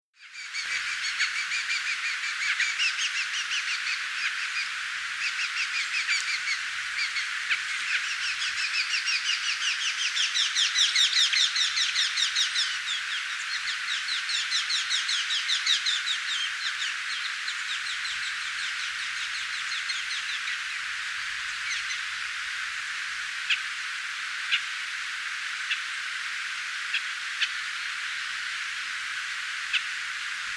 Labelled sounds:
Colombian Mountain Grackle (Macroagelaius subalaris)
- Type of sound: call
- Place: Onzaga road near Soata, Boyaca, Colombia
- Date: 2010-01-07 08:45
- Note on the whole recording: ID certainty 60%